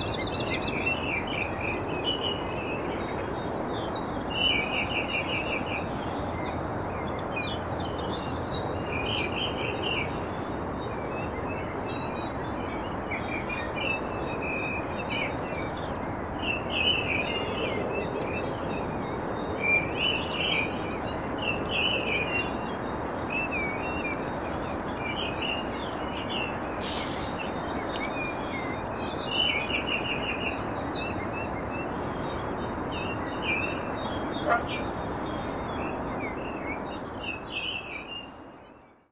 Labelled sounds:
Canada Goose (Branta canadensis)
- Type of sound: call